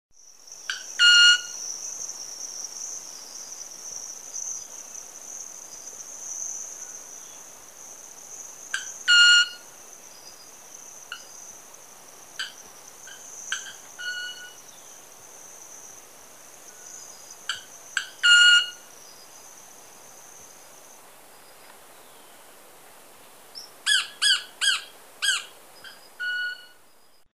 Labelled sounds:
Club-winged Manakin (Machaeropterus deliciosus)
- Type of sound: song
- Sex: male
- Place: Pichincha: Mindo area, Ecuador
- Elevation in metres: 1600
- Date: 1995-03-02